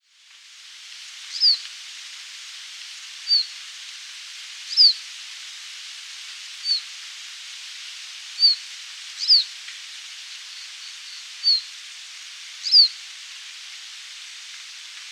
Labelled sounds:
Grey Bush Chat (Saxicola ferreus)
- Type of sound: call
- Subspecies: ferreus
- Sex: male
- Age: adult
- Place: Huay Sala Reservoir, Muang Yai, Wiang Kaen District, Chiang Rai, Thailand
- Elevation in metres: 440
- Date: 2023-02-07 18:30